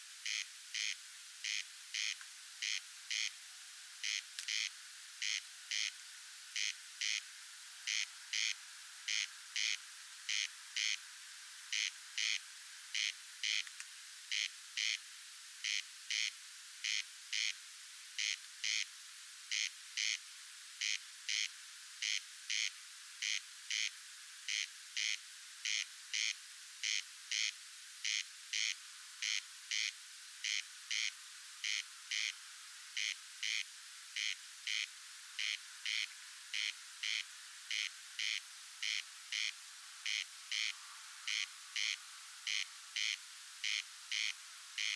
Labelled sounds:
Corn Crake (Crex crex)
- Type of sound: song
- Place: Irdning (near Trautenfels), Liezen, Steiermark, Austria
- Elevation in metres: 650
- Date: 2023-06-16 04:00